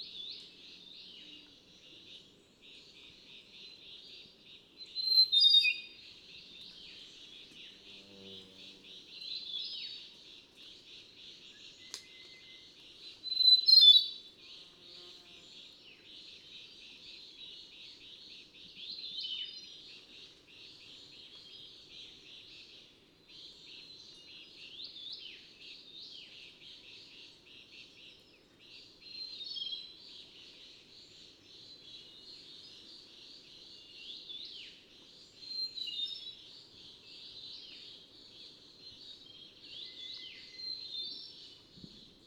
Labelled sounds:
White-tailed Robin (Myiomela leucura)
- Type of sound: song